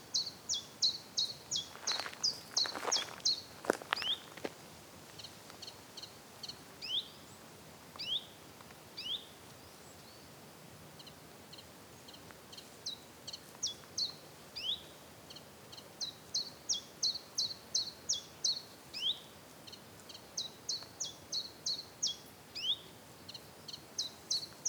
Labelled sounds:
Common Chiffchaff (Phylloscopus collybita)